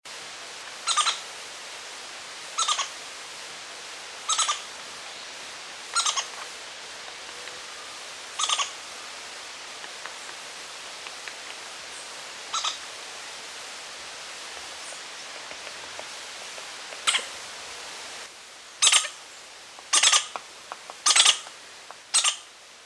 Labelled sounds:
Crimson-crested Woodpecker (Campephilus melanoleucos)
- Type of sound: call, tapping
- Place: Rio Araguaia, Parque Estadual do Cantão, Pium, Tocantins, Brazil
- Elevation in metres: 170
- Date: 1999-09-26 7:00